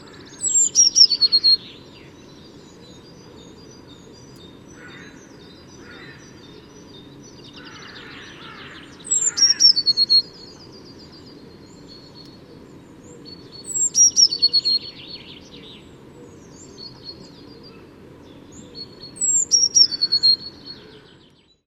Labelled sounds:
Eurasian Blue Tit (Cyanistes caeruleus)
- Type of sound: song